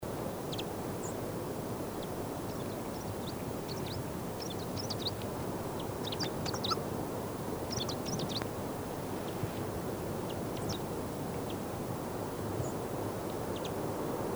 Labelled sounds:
Giant Conebill (Conirostrum binghami)
- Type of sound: call, song
- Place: Peru Lima: Above Hortigal, Peru
- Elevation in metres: 4200
- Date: 1987-03-08